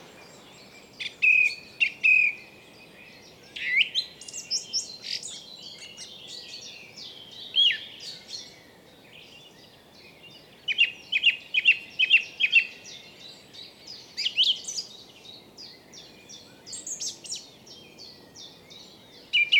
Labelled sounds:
Song Thrush (Turdus philomelos)
- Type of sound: song